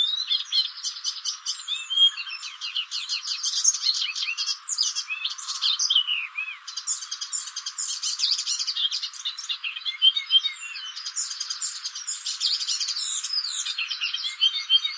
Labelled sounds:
Icterine Warbler (Hippolais icterina)
- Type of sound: song